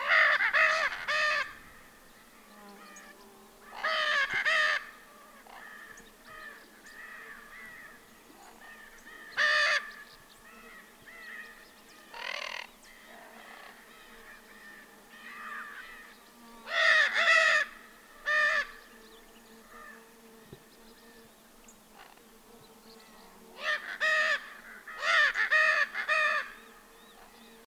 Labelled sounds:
Lear's Macaw (Anodorhynchus leari)
- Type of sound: song